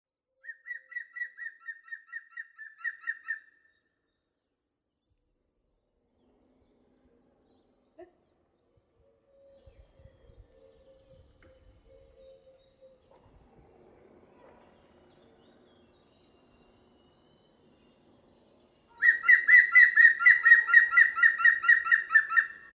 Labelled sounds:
European Green Woodpecker (Picus viridis)
- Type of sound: call
- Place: Gmina Pszczyna (near Łąka), pszczyński, śląskie, Poland
- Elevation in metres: 280
- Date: 2016-04-04 14:30